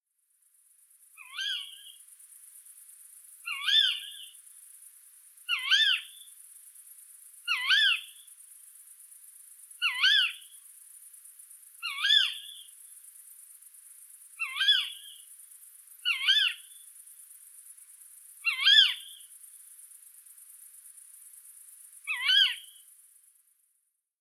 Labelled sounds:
Tawny Owl (Strix aluco)
- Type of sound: call
- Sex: female
- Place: Lurcy-Lévis, Allier, Auvergne, France
- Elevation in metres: 240
- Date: 2015-07-12 23:04